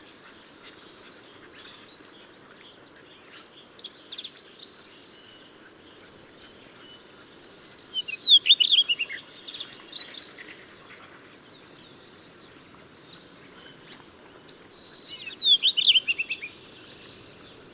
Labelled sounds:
Blue Rock Thrush (Monticola solitarius)
- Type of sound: song